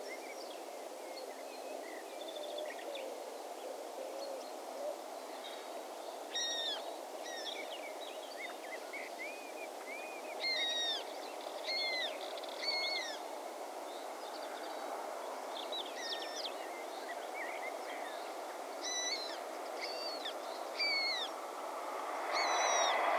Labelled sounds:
Montagu's Harrier (Circus pygargus)
- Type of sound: call